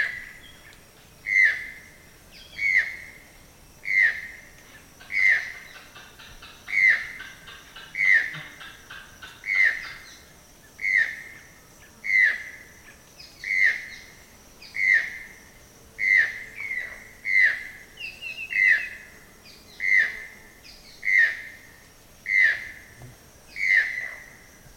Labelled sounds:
Channel-billed Toucan (Ramphastos vitellinus)
- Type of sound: song